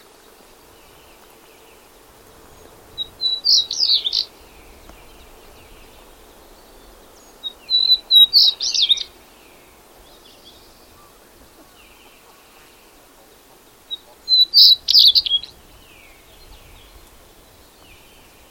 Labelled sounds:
White-bellied Redstart (Luscinia phaenicuroides)
- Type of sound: song